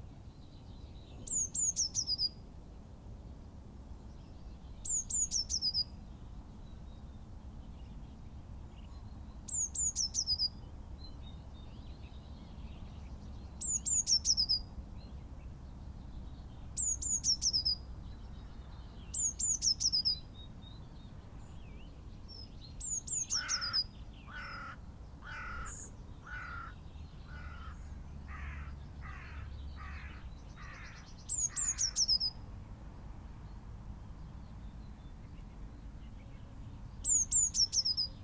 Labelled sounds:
Eurasian Blue Tit (Cyanistes caeruleus)
- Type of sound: call